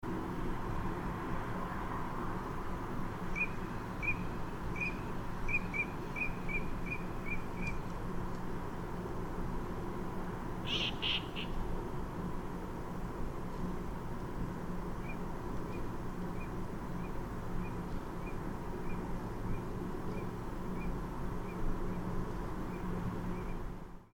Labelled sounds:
Eurasian Teal (Anas crecca)
- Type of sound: nocturnal flight call
- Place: Pihlajamäki, Helsinki, Uusimaa, Finland
- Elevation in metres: 40
- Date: 2024-04-14 23:25
- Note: At about 10 seconds, a different sound. Interesting!